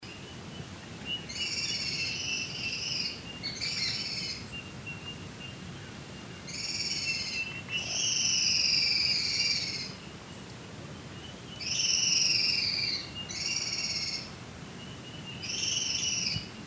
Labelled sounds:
Brown-rumped Tapaculo (Scytalopus latebricola)
- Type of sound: call
- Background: Synallaxis fuscorufa (song), Ochthoeca diadema (call), Grallaria rufula (song)
- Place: Magdalena: San Lorenzo ridge, Sierra Nevada de Santa Marta, Colombia
- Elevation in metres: 2550
- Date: 2007-02-03 07:30
- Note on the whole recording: Bamboo thicket in humid forest. Krabbe (2008) cut 12. Tape reference: A 135-187